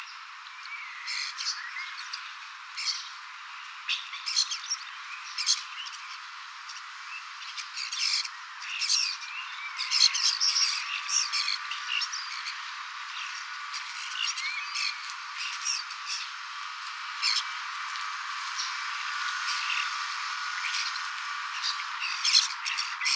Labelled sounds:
Common Starling (Sturnus vulgaris)
- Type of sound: call
- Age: adult, juvenile
- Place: Gilbert, Maricopa County, Arizona, United States
- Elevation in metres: 380
- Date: 2019-12-10 08:43